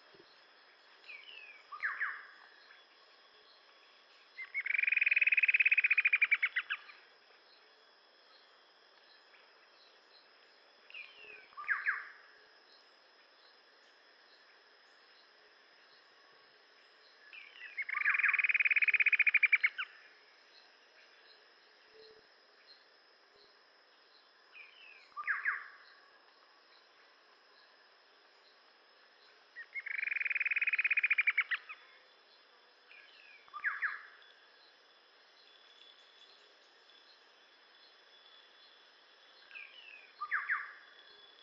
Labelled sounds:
Black-capped Antwren (Herpsilochmus atricapillus)
- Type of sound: song